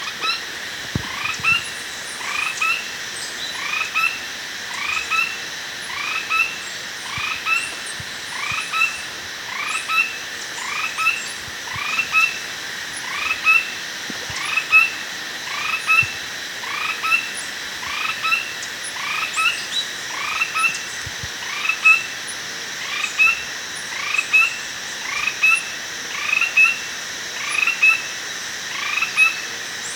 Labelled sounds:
Chestnut-throated Spinetail (Synallaxis cherriei)
- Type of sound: song
- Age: adult
- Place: Quebrada Mishquiyacu, Moyobamba, San Martin, Peru
- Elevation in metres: 1100
- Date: 2013-08-08 08:00